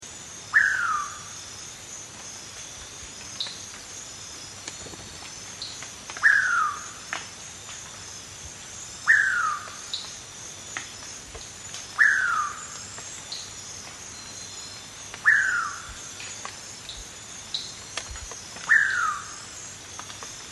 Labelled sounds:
Ocellated Poorwill (Nyctiphrynus ocellatus)
- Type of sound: song
- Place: Tuichi-Hondo, 30 km se of Chalalan; Madidi NP, La Paz, Bolivia
- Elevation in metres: 350
- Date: 2001-03-02 6:07